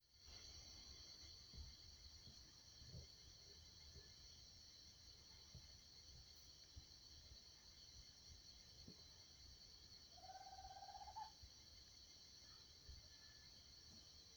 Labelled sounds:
Tropical Screech Owl (Megascops choliba)
- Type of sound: song
- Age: adult
- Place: Federal, Entre Ríos, Argentina
- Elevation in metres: 70
- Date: 2020-03-15 22:00